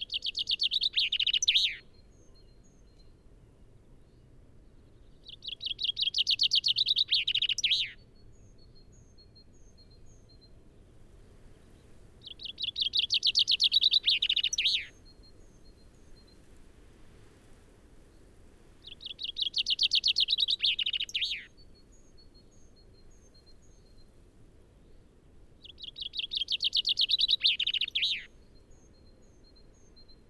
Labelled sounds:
Common Chaffinch (Fringilla coelebs)